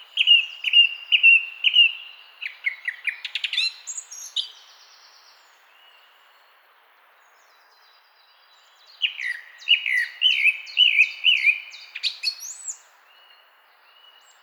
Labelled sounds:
Song Thrush (Turdus philomelos)
- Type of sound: song